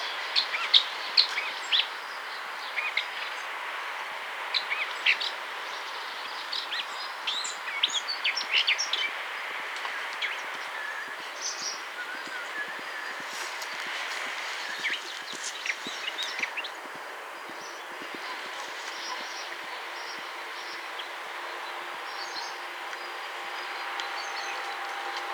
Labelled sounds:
Eurasian Blackcap (Sylvia atricapilla)
- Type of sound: song, subsong
- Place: Cervione, Haute-Corse, Corse, France
- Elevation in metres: 0
- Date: 2019-04-11 08:00